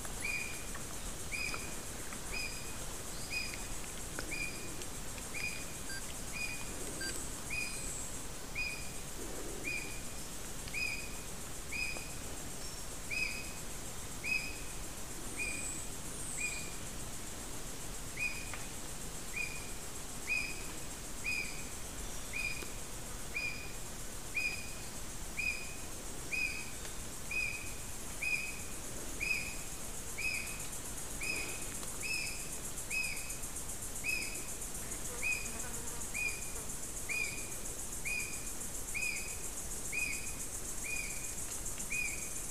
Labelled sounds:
Ornate Hawk-Eagle (Spizaetus ornatus)
- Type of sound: call